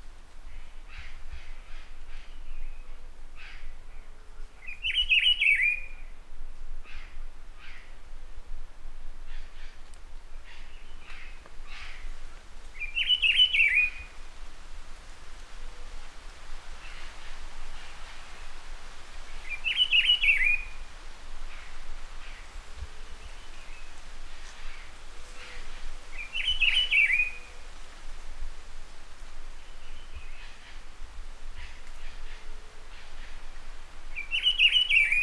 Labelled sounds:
Rufous-browed Peppershrike (Cyclarhis gujanensis)
- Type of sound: song